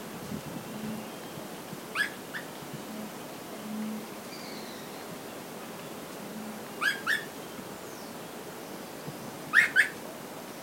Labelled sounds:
Red-ruffed Fruitcrow (Pyroderus scutatus)
- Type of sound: song